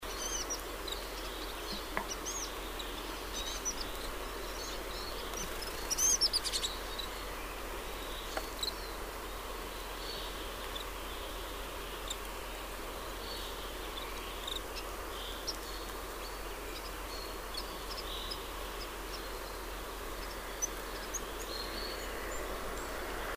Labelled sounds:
European Crested Tit (Lophophanes cristatus)
- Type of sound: subsong
- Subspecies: cristatus
- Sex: male
- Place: Iisaku Parish, Ida-Viru County, Estonia
- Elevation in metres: 50
- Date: 2010-04-30 9:30
- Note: Subsong extracted and cleaned from XC120175 recording - directed to the female passing the food